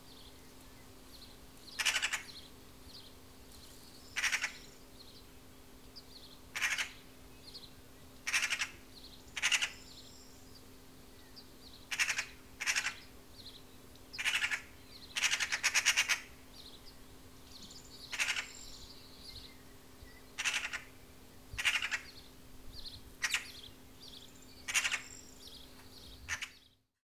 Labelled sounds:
Eurasian Magpie (Pica pica)
- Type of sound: call